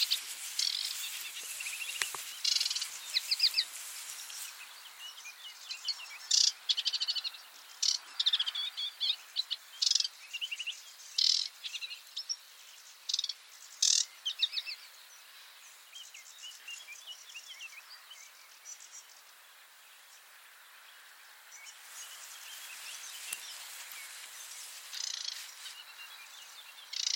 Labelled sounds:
Aquatic Warbler (Acrocephalus paludicola)
- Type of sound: song
- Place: Gemeinde Güssing (near Güssing), Güssing, Burgenland, Austria
- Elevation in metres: 220
- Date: 2015-04-22 08:30
- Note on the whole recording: Rare migrant in Austria. Found the previous day